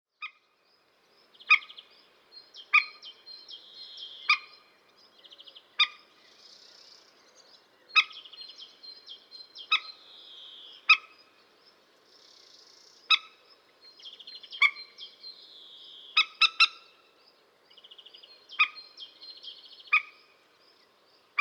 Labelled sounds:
Common Moorhen (Gallinula chloropus)
- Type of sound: alarm call
- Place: Baggebo industriområde, Tibro, Västra Götalands län, Sweden
- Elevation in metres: 110
- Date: 2016-07-10 12:04